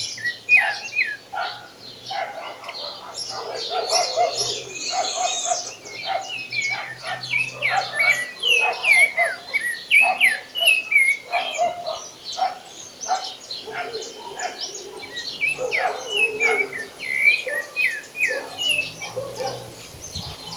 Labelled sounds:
Rufous-bellied Thrush (Turdus rufiventris)
- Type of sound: song